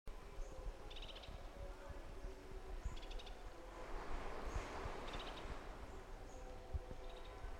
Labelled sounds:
Rusty-tailed Flycatcher (Ficedula ruficauda)
- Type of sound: call
- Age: adult
- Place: Chittoor, Andhra Pradesh, India
- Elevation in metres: 600
- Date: 2020-02-01 09:00